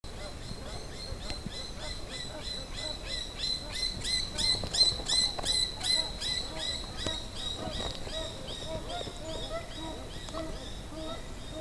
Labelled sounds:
Red-cheeked Parrot (Geoffroyus geoffroyi)
- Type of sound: flight call
- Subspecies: maclennani
- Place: Mango farm Dam, Lockhart, Lockhart River Aboriginal Shire, Queensland, Australia
- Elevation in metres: 40
- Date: 2021-11-29 07:00